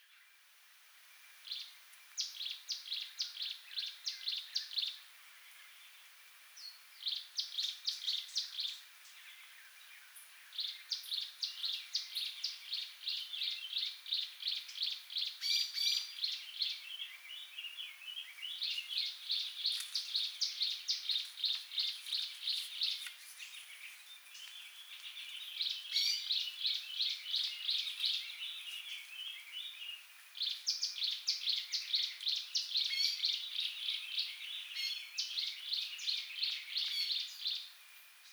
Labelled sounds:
Buff-throated Apalis (Apalis rufogularis)
- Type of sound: song
- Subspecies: sanderi
- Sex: male
- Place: Forêt de la Lama, Benin
- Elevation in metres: 70
- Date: 2016-12-04 11:00